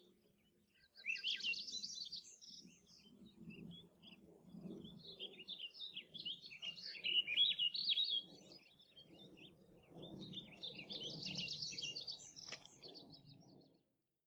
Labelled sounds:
Swainson's Thrush (Catharus ustulatus)
- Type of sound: song
- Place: Mountain Dell Canyon, Salt Lake County, Utah, United States
- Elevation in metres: 2300
- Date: 2014-06-19 20:00
- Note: Bird singing from densely covered hillside in mostly Aspen forest